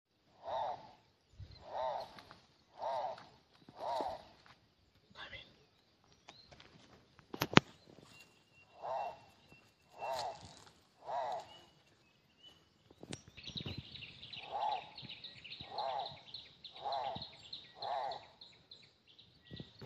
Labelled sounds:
Schalow's Turaco (Tauraco schalowi)
- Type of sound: song
- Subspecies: schalowi
- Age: adult
- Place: Endoro cave trail, Karatu, NCA, Tanzania
- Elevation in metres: 1600
- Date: 2022-12-13 8:19
- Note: natural vocalisation from an individual sitting on top of a tree near a forested valley